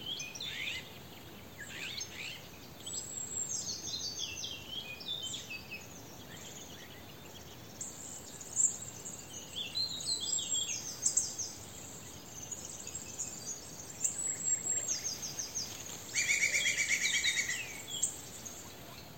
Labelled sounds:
Iberian Green Woodpecker (Picus sharpei)
- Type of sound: song